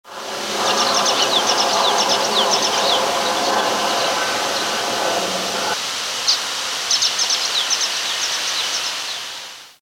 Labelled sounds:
Common Waxbill (Estrilda astrild)
- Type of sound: flight call, song
- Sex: male
- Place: Nice, Alpes-Maritimes, Provence-Alpes-Côte d'Azur, France
- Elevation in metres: 10
- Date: 2019-04-02 12:07